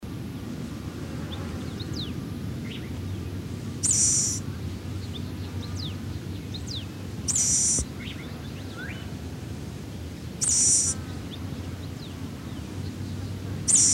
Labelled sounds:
Crimson-breasted Finch (Rhodospingus cruentus)
- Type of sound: song
- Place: AM Ecuador Guayas: 3 km E Pacoa Beach
- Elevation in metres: 10
- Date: 2003-02-16